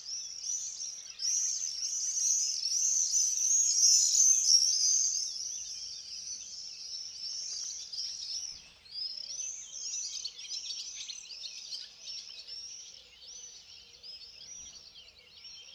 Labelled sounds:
Common Swift (Apus apus)
- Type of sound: flight call